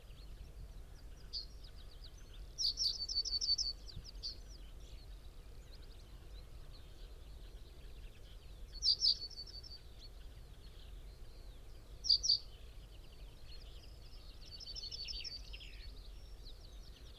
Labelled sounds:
Common Reed Bunting (Emberiza schoeniclus)
- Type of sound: song
- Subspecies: schoeniclus
- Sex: male
- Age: adult
- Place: Ryedale District, (near Helperthorpe), North Yorkshire, England, United Kingdom
- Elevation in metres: 80
- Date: 2021-03-20 08:10